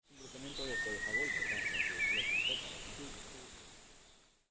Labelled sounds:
Little Tinamou (Crypturellus soui)
- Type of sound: call
- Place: El Salitre - Guata, Olancho, Honduras
- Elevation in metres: 750
- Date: 2013-05-02 07:00